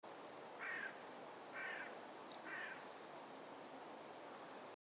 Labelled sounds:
Carrion Crow (Corvus corone)
- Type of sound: call
- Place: Bobingen / Schwettinger -in Bayern, Germany
- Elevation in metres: 516
- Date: 2018-11-10